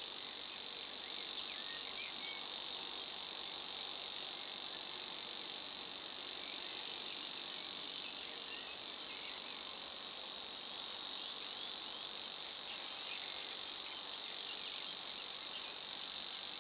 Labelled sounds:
Savi's Warbler (Locustella luscinioides)